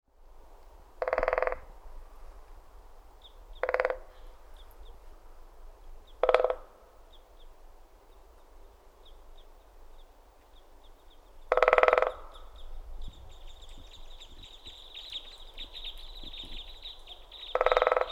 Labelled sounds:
Great Spotted Woodpecker (Dendrocopos major)
- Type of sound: call, drumming
- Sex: female, male
- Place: Gmina Lipowiec Kościelny (near Cegielnia Lewicka), mławski, mazowieckie, Poland
- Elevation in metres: 150
- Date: 2017-01-22 11:30
- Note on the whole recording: Recordings (XC351729, XC351730, XC351731, XC352238, XC352369, XC352430, XC352433,XC352434, XC352436, XC352438, XC352439, XC354837, XC354838, XC354839, XC354840, XC354841, XC354842, XC354843) made in the winter territory of Great Spotted Woodpecker pair. Centre of the territory is a group of eight poplars in a coniferous forest (pine and larch) with addition of birches and willows. In poplars two hollows can be found. One male and two-three femals are observed in the territory. One of the females is a territorial female, she is accepted by the male (drumming and defending territory together). Female drums on a dry branch of poplar. Male feeds on a larch nearby and doesn't react to her presence. 2:42.0 - the female begins to drum on a trunk of poplar next to the hollow. When the female peers into the hollow - the male immidiately drives her away into the woods (3:17.0)